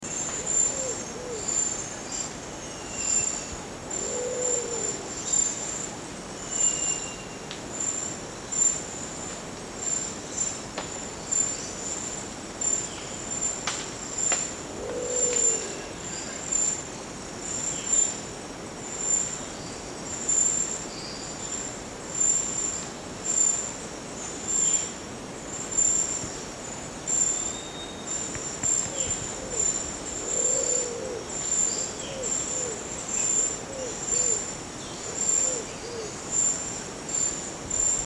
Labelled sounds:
Claret-breasted Fruit Dove (Ptilinopus viridis)
- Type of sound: song
- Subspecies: lewisii
- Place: Vundutara-Pavora River, Choisul, Solomon Islands
- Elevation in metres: 50